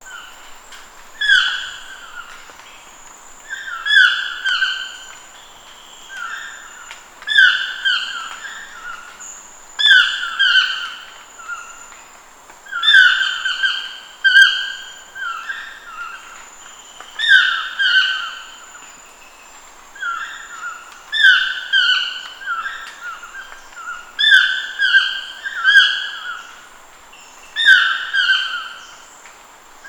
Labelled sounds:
Yellow-throated Toucan (Ramphastos ambiguus)
- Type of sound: song
- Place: Silanche Bird Sanctuary, Ecuador
- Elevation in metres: 400
- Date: 2023-11-14 11:41